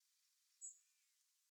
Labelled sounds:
Mediterranean Flycatcher (Muscicapa tyrrhenica)
- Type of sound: call
- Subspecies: balearica
- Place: Leucate, Aude, Languedoc-Roussillon, France
- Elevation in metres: 40
- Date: 2021-05-10 07:00